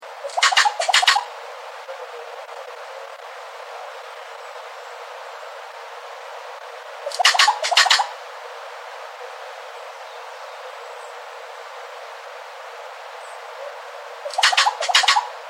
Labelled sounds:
Dusky-green Oropendola (Psarocolius atrovirens)
- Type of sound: song
- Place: Zongo Valley, La Paz, Bolivia
- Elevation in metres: 2000
- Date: 1997-10-11 10:15
- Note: At 2250 m